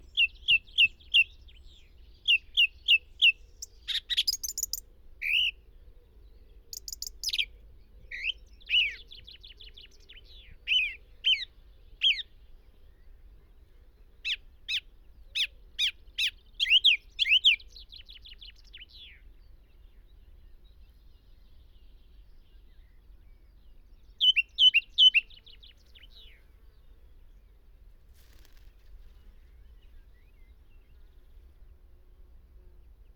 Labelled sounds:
Song Thrush (Turdus philomelos)
- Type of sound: song
- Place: Ryedale District (near Helperthorpe), North Yorkshire, England, United Kingdom
- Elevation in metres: 80
- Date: 2017-06-02 08:12